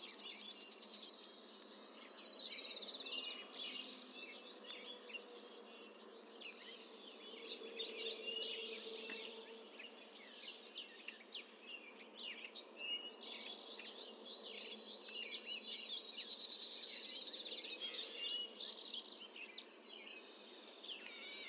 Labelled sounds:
Prairie Warbler (Setophaga discolor)
- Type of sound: song